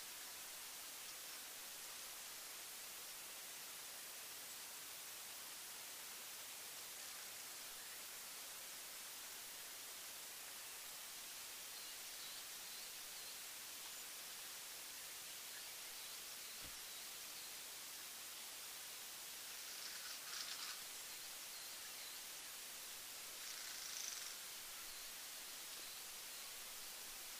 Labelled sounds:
Mistle Thrush (Turdus viscivorus)